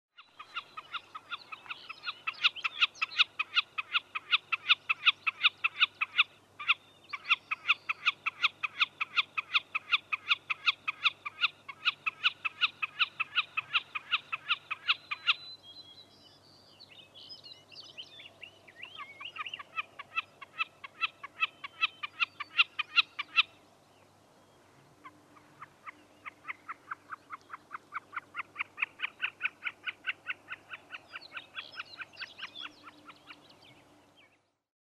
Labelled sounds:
Wilson's Snipe (Gallinago delicata)
- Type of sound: song
- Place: Nome, Nome, Alaska, United States
- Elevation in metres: 10
- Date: 2016-06-01 05:30